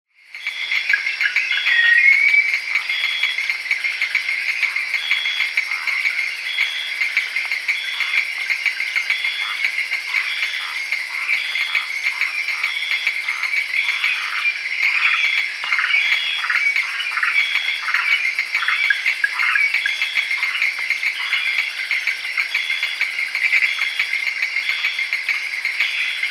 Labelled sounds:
Solomons Frogmouth (Rigidipenna inexpectata)
- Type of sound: call
- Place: Near Tohei, Kunua District, Autonomous Region of Bougainville, Papua New Guinea
- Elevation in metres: 295
- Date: 2019-10-17 22:15
- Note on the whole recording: Whistle calls